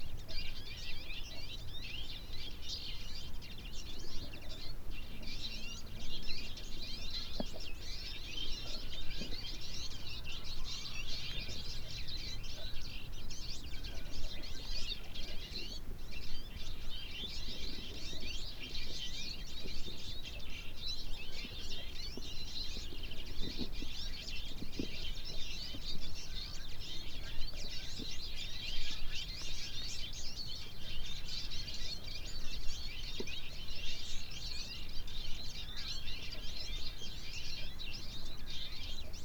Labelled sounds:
Twite (Linaria flavirostris)
- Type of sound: call
- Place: Havelland (near Havelaue), Brandenburg, Germany
- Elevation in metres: 20
- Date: 2018-03-10 14:30
- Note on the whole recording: calls by a flock